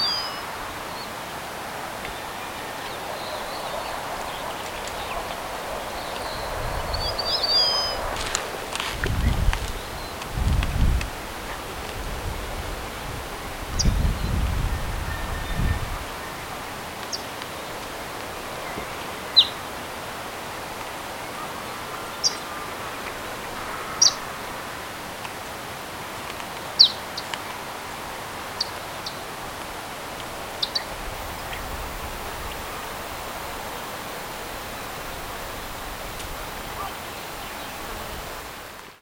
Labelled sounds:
Cretzschmar's Bunting (Emberiza caesia)